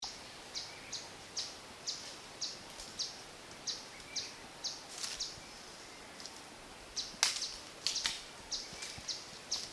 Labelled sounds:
Mangrove Warbler (Setophaga petechia)
- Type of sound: call
- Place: El Congo, Chinandega, Nicaragua
- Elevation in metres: 60
- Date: 2015-10-08 10:00